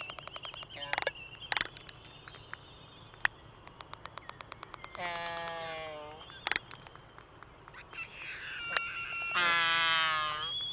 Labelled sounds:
Laysan Albatross (Phoebastria immutabilis)